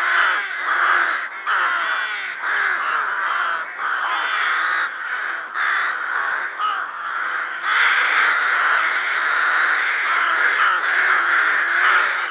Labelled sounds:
Rook (Corvus frugilegus)
- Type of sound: call